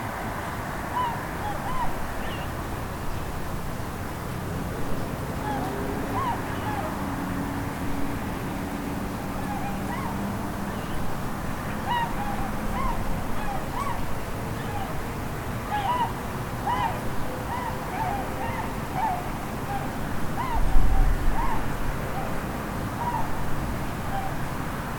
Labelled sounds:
Tundra Swan (Cygnus columbianus)
- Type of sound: nocturnal flight call
- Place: Amersfoort, Amersfoort, Utrecht, Netherlands
- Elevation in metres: 10
- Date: 2021-12-19 22:10